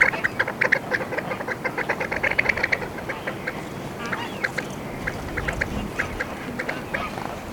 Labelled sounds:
Pied Avocet (Recurvirostra avosetta)
- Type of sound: call
- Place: Wallnau Waterfowl Reserve - Fehmarn, Schleswig-Holstein, Germany
- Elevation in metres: 0
- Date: 2017-04-21 07:00
- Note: more quiet type of call by a group of birds